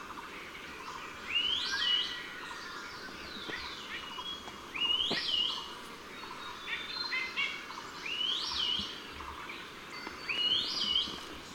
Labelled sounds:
Blue-winged Laughingthrush (Trochalopteron squamatum)
- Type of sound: song
- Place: below Sessni camp, EagleNest, India
- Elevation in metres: 655
- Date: 2008-04-09 09:00
- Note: Originally posted as mystery bird. Recorded near Khellong in Eaglenest Sanctuary Area